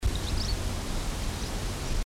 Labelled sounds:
Pale-footed Swallow (Orochelidon flavipes)
- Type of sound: song
- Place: Finca La Selva (Quebrada San Jose), sobre Toche, Cajamarca, Tolima, Colombia
- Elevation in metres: 2600
- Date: 1998-07-16 10:33